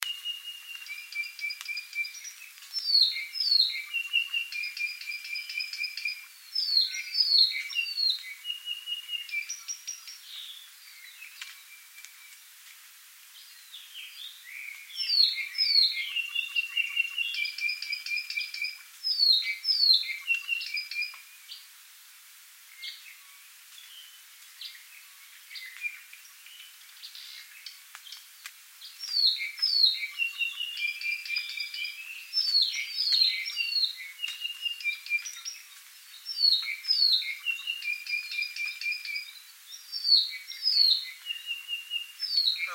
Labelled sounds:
Apapane (Himatione sanguinea)
- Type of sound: song
- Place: Alaka'i Swamp trail, Kaua'i, Hawaii, United States
- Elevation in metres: 1100
- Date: 2015-01-09 09:00